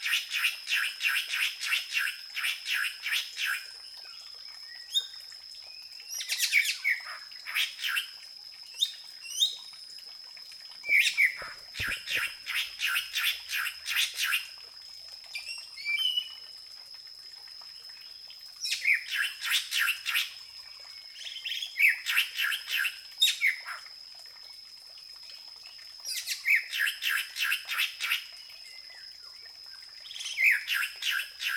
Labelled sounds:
Greater Racket-tailed Drongo (Dicrurus paradiseus)
- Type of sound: call